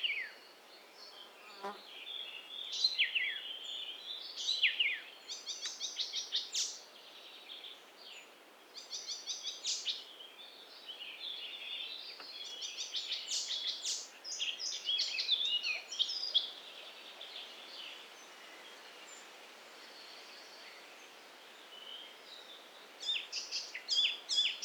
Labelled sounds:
Icterine Warbler (Hippolais icterina)
- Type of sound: song